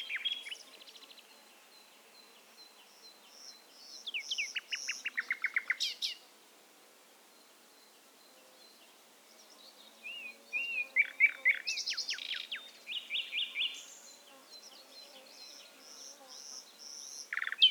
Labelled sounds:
Common Nightingale (Luscinia megarhynchos)
- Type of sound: song